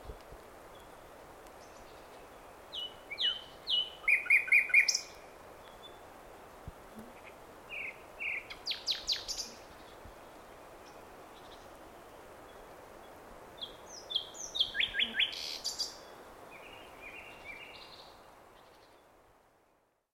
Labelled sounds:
Common Nightingale (Luscinia megarhynchos)
- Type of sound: song